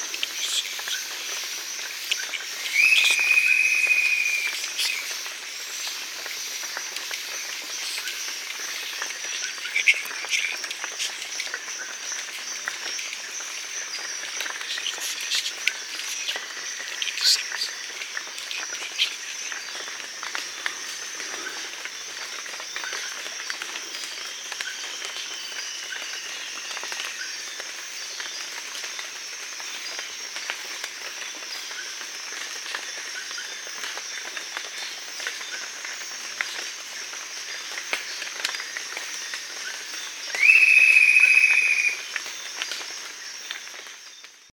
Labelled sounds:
Curve-billed Scythebill (Campylorhamphus procurvoides)
- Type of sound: song